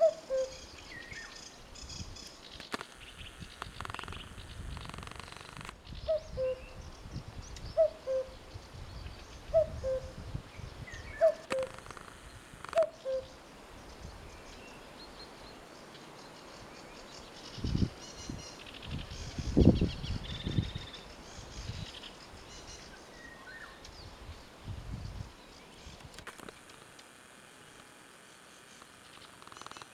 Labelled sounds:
Common Cuckoo (Cuculus canorus)
- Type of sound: song